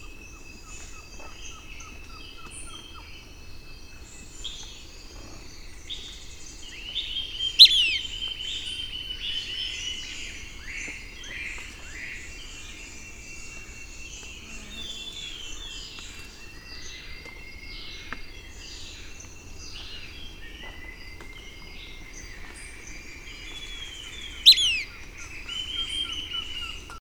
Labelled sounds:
Tropical Pewee (Contopus cinereus)
- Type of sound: song